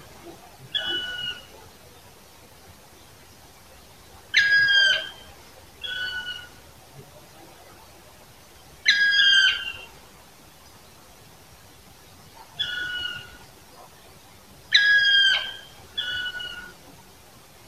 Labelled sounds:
Black Woodpecker (Dryocopus martius)